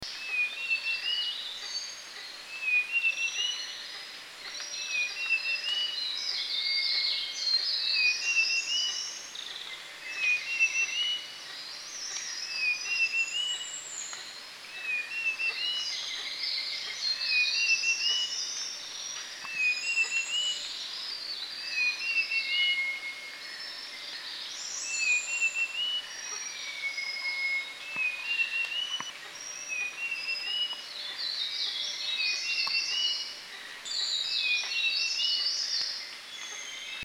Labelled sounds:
Large Niltava (Niltava grandis)
- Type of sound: song
- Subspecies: decipiens
- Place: Mount Kerinci, West Sumatra, Sumatra, Indonesia
- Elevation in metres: 1840
- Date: 2016-07-07 07:19